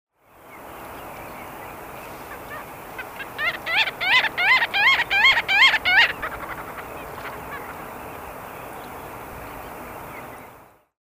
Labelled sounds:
Marbled Godwit (Limosa fedoa)
- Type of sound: call
- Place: J Street Marina, Chula Vista, San Diego Co, California, United States
- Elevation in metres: 0
- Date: 2020-05-13 06:47